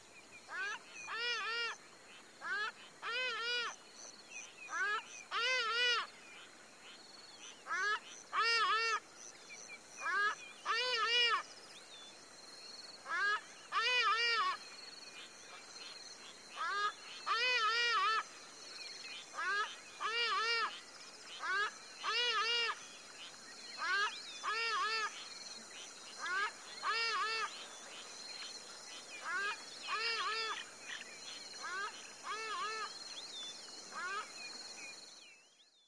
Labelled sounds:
Hadada Ibis (Bostrychia hagedash)
- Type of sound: flight call
- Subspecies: brevirostris
- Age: adult
- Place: Lope NP, Ogooué-Ivindo, Gabon
- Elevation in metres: 170
- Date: 2024-02-09 06:00